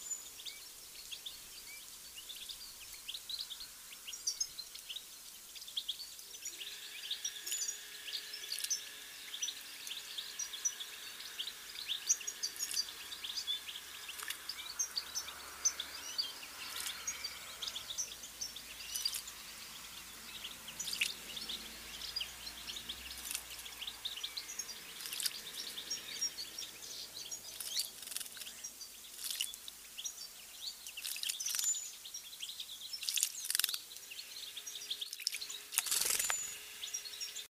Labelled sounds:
European Goldfinch (Carduelis carduelis)